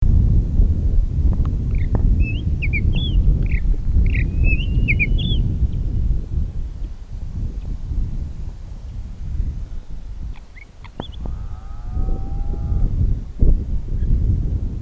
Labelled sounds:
Ant-eating Chat (Myrmecocichla formicivora)
- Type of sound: call
- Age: adult
- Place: Rietspruit, west of Dewrtsdorp rd, BFN, Free State, South Africa
- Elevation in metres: 1400
- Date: 2020-09-27 09:00